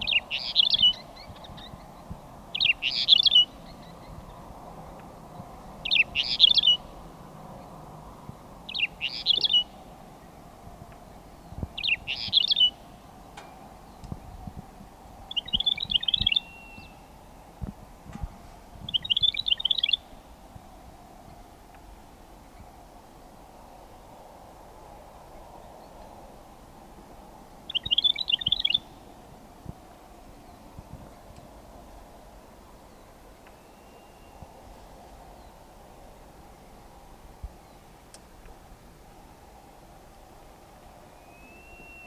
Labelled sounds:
Large-billed Lark (Galerida magnirostris)
- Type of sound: call